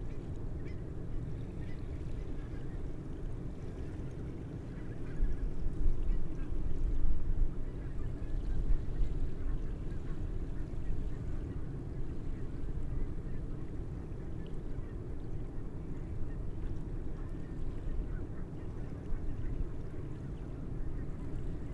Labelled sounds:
Pink-footed Goose (Anser brachyrhynchus)